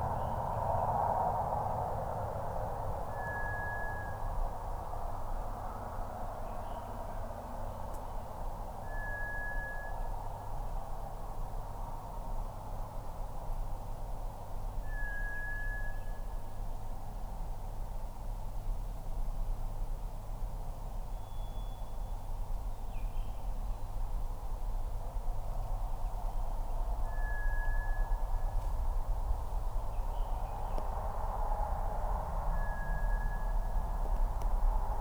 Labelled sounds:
White's Thrush (Zoothera aurea)
- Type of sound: song